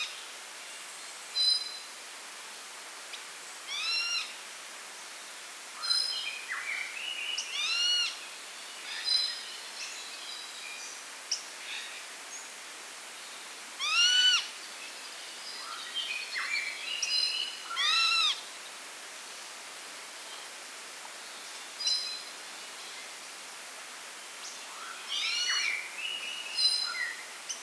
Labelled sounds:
Orange-billed Nightingale-Thrush (Catharus aurantiirostris)
- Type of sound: call